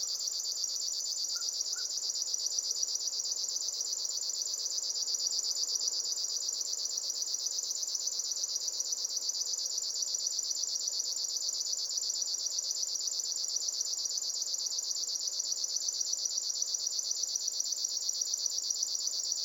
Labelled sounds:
River Warbler (Locustella fluviatilis)
- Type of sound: song